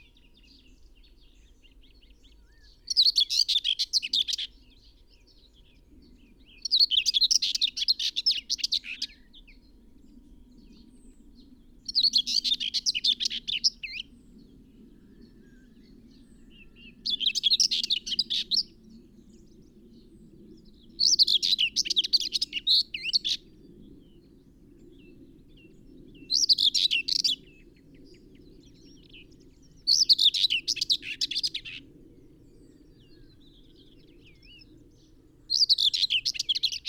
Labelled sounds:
Common Whitethroat (Curruca communis)
- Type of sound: song